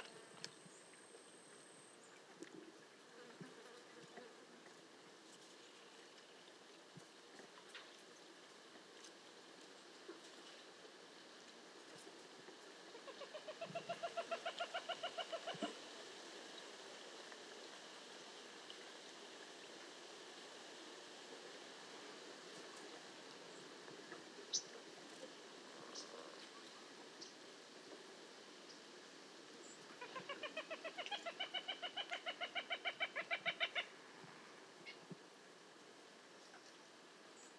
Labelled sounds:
Cooper's Hawk (Accipiter cooperii)
- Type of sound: call